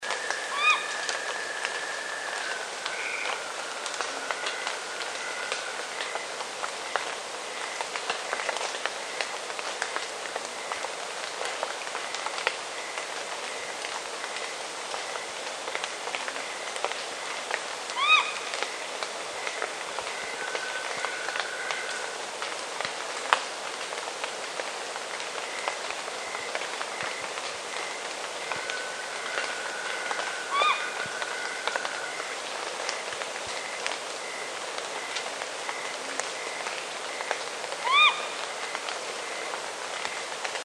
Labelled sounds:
Stygian Owl (Asio stygius)
- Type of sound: alarm call
- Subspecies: barberoi
- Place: Calilegua NP, Jujuy, Argentina
- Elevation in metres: 1460
- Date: 2006-12-09 20:48
- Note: One bird. It responded to one of the low 'hoo' calls that are on the New World Owls tape